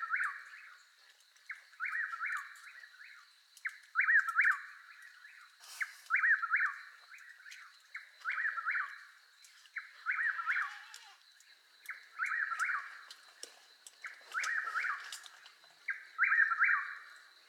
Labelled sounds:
Chuck-will's-widow (Antrostomus carolinensis)
- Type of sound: song